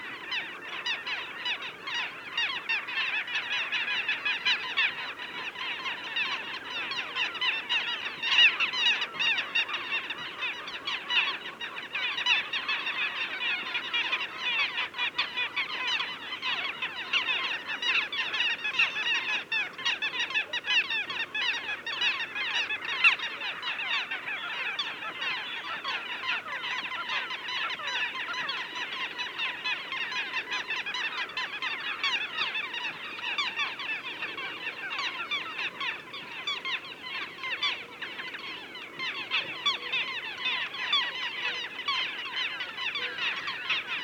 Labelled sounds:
Little Gull (Hydrocoloeus minutus)
- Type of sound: call
- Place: Matolampi, Kuusamo, Finland
- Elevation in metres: 280
- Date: 2008-06-07 22:33